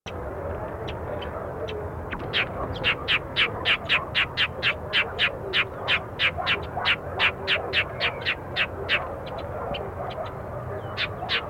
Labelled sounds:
Apolinar's Wren (Cistothorus apolinari)
- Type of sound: call
- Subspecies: apolinari
- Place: Humedal de Tibanica, Bosa, Bogotá D.C., Colombia
- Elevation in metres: 2546
- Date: 2000-06-01